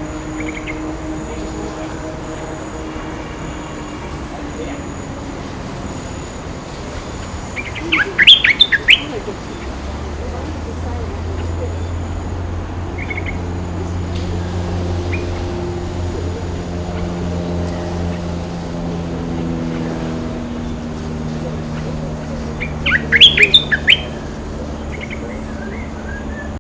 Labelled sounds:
Olive-winged Bulbul (Pycnonotus plumosus)
- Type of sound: song